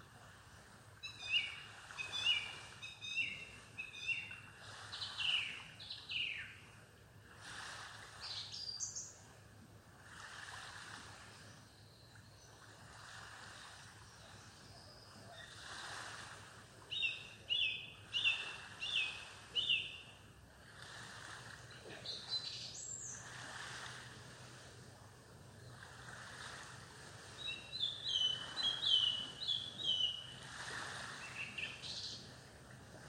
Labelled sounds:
Song Thrush (Turdus philomelos)
- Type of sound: song